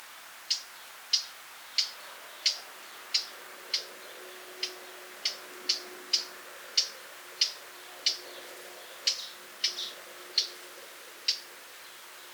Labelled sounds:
Eurasian Blackcap (Sylvia atricapilla)
- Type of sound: call, flight call
- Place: Santiago (near Tavira), Tavira, Faro, Portugal
- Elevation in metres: 10
- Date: 2019-09-19 10:46